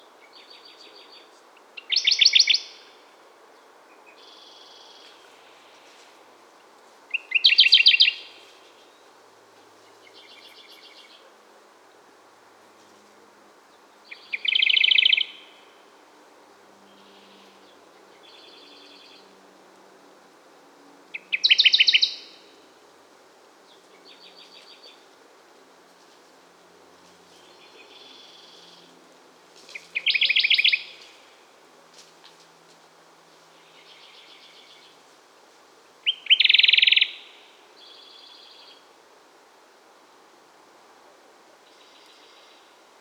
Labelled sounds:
Radde's Warbler (Phylloscopus schwarzi)
- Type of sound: song
- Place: Irkutsky District, Irkutsk Oblast, Russian Federation
- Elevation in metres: 550
- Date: 2019-06-28 12:00